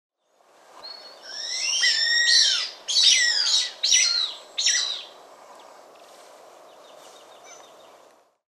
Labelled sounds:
Blood Pheasant (Ithaginis cruentus)